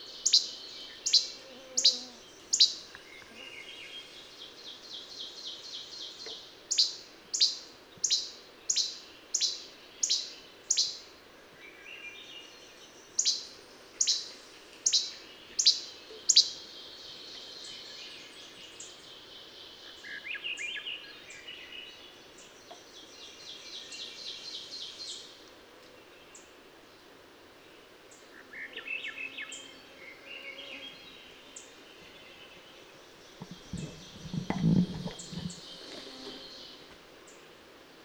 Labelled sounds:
Least Flycatcher (Empidonax minimus)
- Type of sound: song